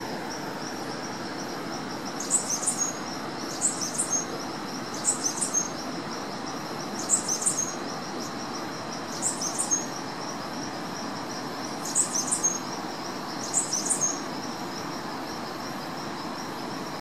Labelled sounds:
Yellow-tufted Dacnis (Dacnis egregia)
- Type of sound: song
- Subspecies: egregia
- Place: Líbano, Tolima, Colombia
- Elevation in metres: 1400
- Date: 2017-05-10 17:30